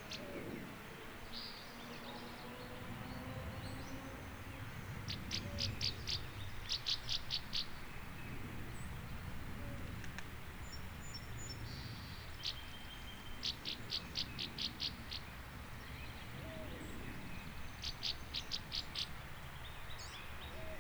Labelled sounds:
Northern Rough-winged Swallow (Stelgidopteryx serripennis)
- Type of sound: call